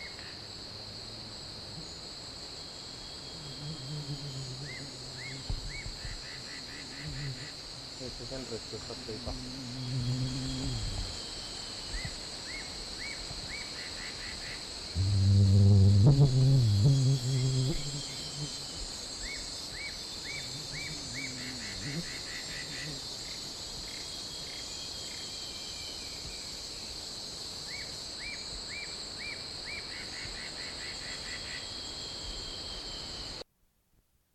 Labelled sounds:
Pearly Antshrike (Megastictus margaritatus)